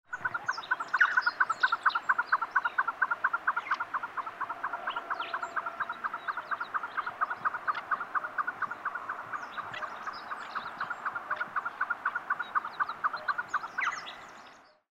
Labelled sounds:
Przevalski's Partridge (Alectoris magna)
- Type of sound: call
- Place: Dry mountains around Xining, Qinghai, China
- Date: 2019-07-05 07:30